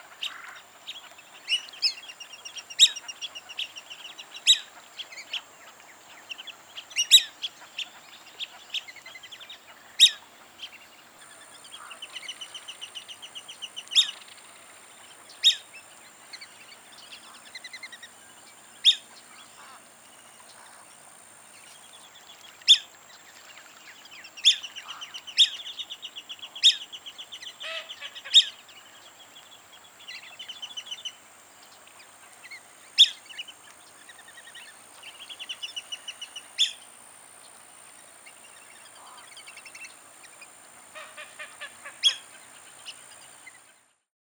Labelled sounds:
Black-bellied Whistling Duck (Dendrocygna autumnalis)
- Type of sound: call